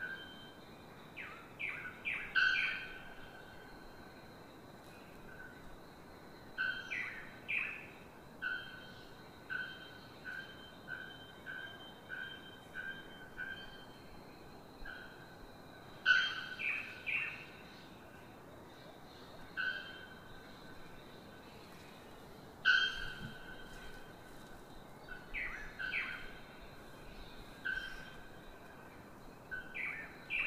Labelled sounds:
Bare-throated Bellbird (Procnias nudicollis)
- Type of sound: song